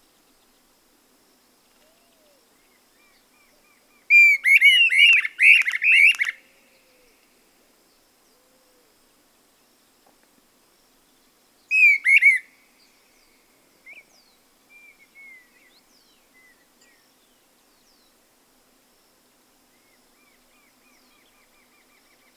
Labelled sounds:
Streamer-tailed Tyrant (Gubernetes yetapa)
- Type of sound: canto